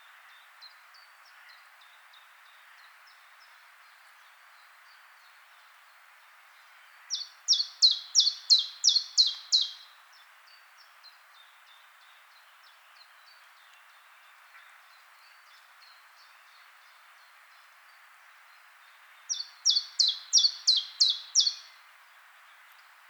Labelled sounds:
Common Chiffchaff (Phylloscopus collybita)
- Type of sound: song